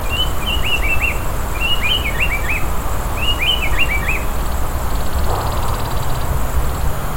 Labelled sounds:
African Paradise Flycatcher (Terpsiphone viridis)
- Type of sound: call
- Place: Kitwe Tailings Dam, Kitwe, Copperbelt, Zambia
- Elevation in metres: 1200
- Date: 2013-10-31 18:00
- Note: Calling from woodland on Tailings Dam plateau. ID by Bram Piot